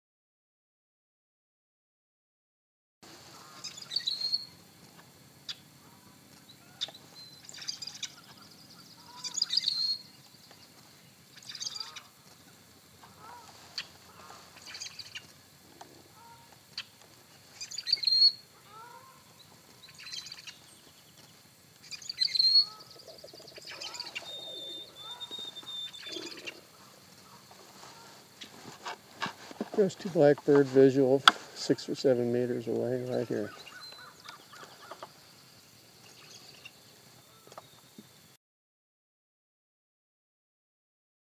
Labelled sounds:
Rusty Blackbird (Euphagus carolinus)
- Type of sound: call
- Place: Watts Flats WMA, Harmony (near Ashville), Chautauqua County, New York, United States
- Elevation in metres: 440
- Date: 2020-04-20 08:00